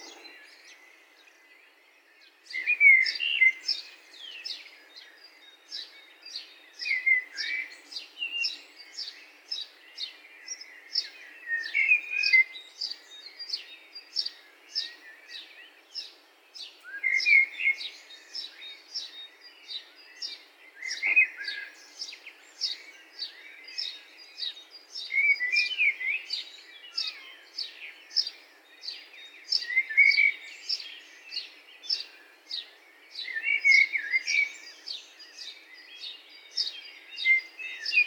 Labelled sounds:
House Sparrow (Passer domesticus)